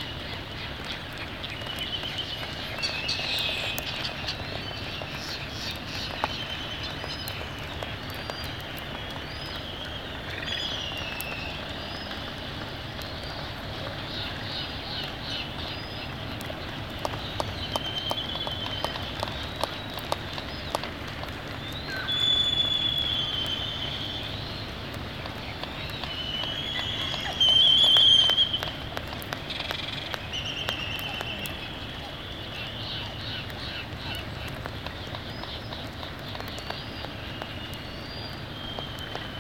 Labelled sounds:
Laysan Albatross (Phoebastria immutabilis)